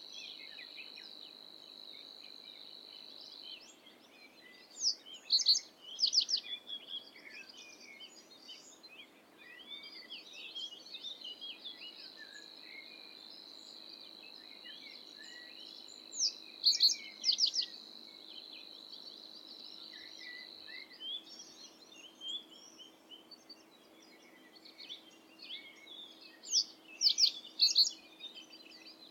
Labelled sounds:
Common Reed Bunting (Emberiza schoeniclus)
- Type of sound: begging call